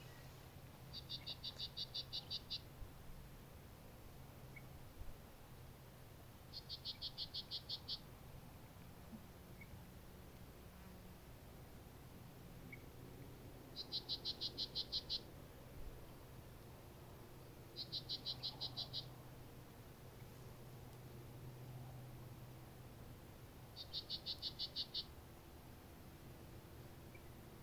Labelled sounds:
Black-tailed Gnatcatcher (Polioptila melanura)
- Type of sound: song
- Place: Blythe, Riverside County, California, United States
- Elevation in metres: 80
- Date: 2020-04-01 09:30